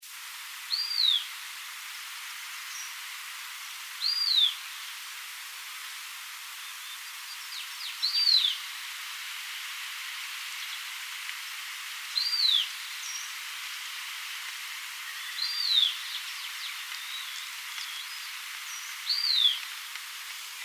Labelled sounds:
Stripe-backed Antbird (Myrmorchilus strigilatus)
- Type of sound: call
- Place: Palmeiras, Chapada Diamantina, Bahia., Brazil
- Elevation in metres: 750
- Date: 1999-05-09 09:00